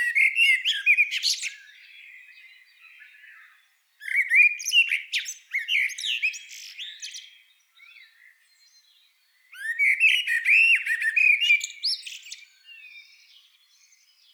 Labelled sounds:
Common Blackbird (Turdus merula)
- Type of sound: dawn song